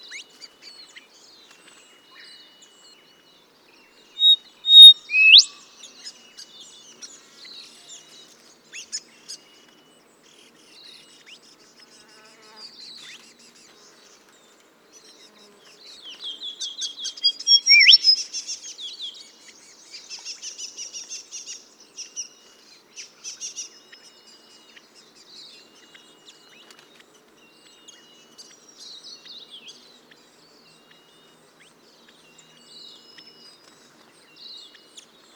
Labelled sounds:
Australian Golden Whistler (Pachycephala pectoralis)